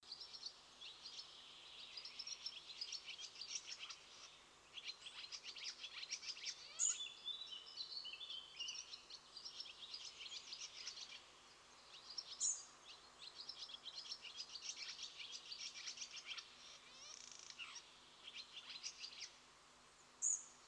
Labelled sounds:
Barn Swallow (Hirundo rustica)
- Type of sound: song
- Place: Hov, Uppsala, Uppsala län, Sweden
- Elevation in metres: 30
- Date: 2018-06-02 10:00